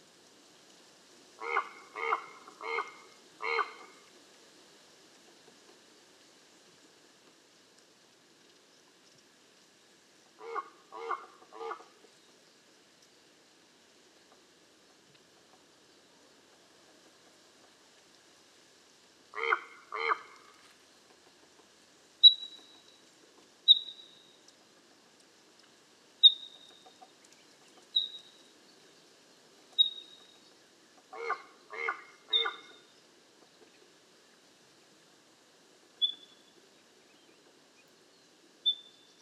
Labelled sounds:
Abert's Towhee (Melozone aberti)
- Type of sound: call